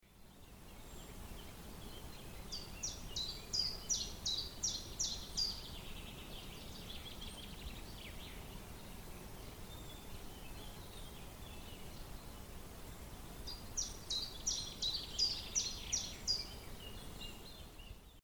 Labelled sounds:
Common Chiffchaff (Phylloscopus collybita)
- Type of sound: song
- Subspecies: collybita
- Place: Haut-Jura, Ain, France
- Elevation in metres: 1420
- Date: 2010-06-27 07:30